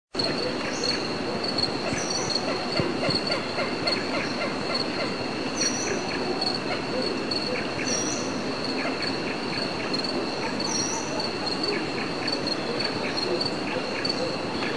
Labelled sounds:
Bicolored Hawk (Accipiter bicolor)
- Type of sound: call
- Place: Colégio São Cristóval, Aracaju, state of Sergipe, Brazil
- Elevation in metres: 0
- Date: 2004-04-21 07:00